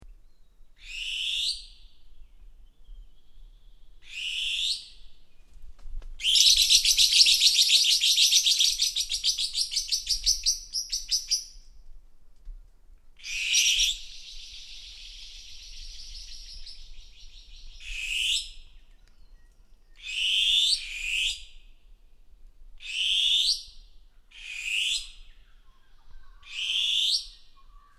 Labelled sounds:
Pacific Long-tailed Cuckoo (Urodynamis taitensis)
- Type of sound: call
- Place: Mapara Forest Reserve, New Zealand
- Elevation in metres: 433
- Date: 2009-01-23 7:46